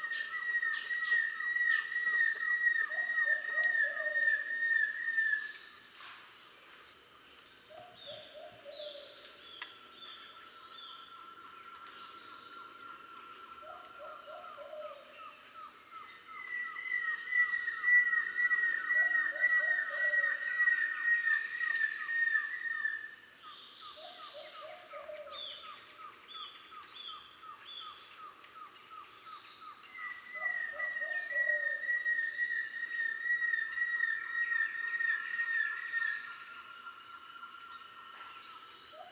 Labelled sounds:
Black-throated Antshrike (Frederickena viridis)
- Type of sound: song